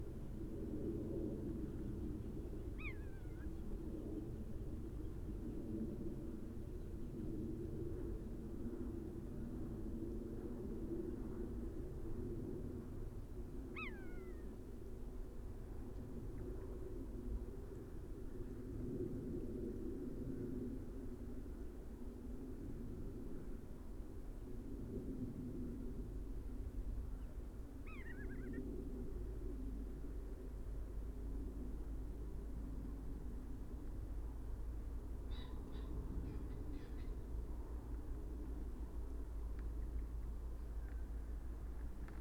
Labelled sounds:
Common Buzzard (Buteo buteo)
- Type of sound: call, flight call
- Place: Ryedale District (near West Lutton), North Yorkshire, England, United Kingdom
- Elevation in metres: 90
- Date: 2019-01-29 08:34